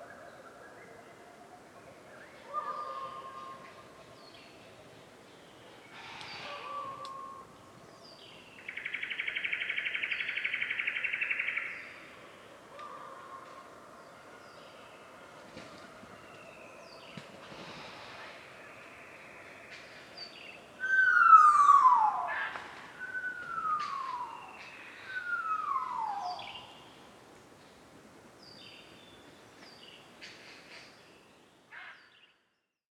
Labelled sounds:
Satin Bowerbird (Ptilonorhynchus violaceus)
- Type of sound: call